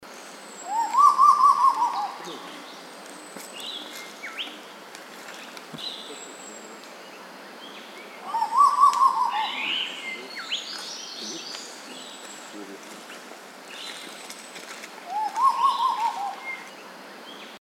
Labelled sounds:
Black-billed Koel (Eudynamys melanorhynchus)
- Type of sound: song
- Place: Sulawesi, Lore Lindu, Danau Tambing, Indonesia
- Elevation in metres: 1700
- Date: 2014-08-12 09:12